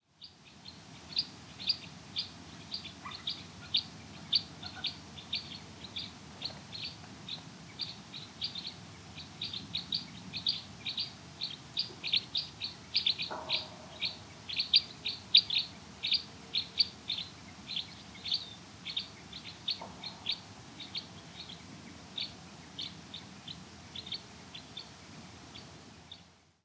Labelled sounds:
Red Crossbill (Loxia curvirostra)
- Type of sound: flight call
- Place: Vindeln, Vindeln Municipality, Västerbottens län, Sweden
- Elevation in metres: 170
- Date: 2024-02-20 14:00
- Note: SNR 36dB (ISO/ITU). Call type N4/C